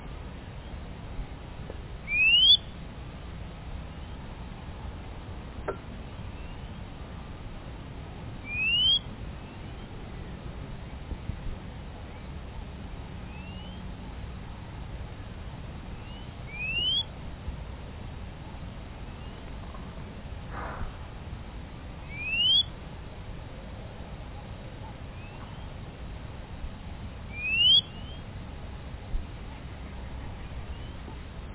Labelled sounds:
Short-clawed Lark (Certhilauda chuana)
- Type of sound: alarm call
- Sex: male
- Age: adult
- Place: Polokwane Local Municipality (near Polokwane), Central, Limpopo, South Africa
- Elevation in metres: 1400
- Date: 2016-09-03 08:00